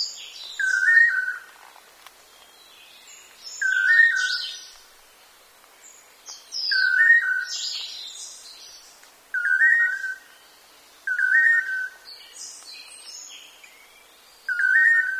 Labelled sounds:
Long-tailed Manakin (Chiroxiphia linearis)
- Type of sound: song